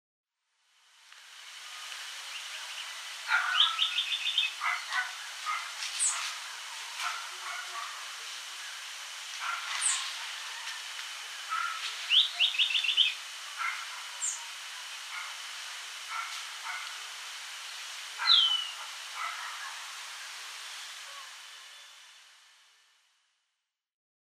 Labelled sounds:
Sooty-headed Tyrannulet (Phyllomyias griseiceps)
- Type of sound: song
- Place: Finca Agroturistica Dulima, LLanitos, Ibague, Tolima, Colombia
- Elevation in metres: 1700
- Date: 2021-12-19 12:11